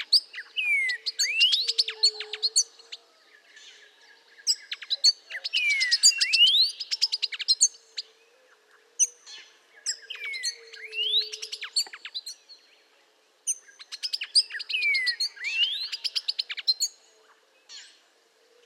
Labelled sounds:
Cinnamon-bellied Saltator (Saltator grandis)
- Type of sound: duet